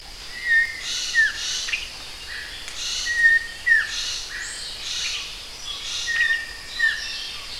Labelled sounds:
Audubon's Oriole (Icterus graduacauda)
- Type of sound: song
- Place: Rancho El Cielo, Tamaulipas, Mexico
- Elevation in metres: 1000
- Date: 2000-06-04 12:00
- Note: ID certainty 90%. (Archiv. tape 103 side A track 31 seq. B)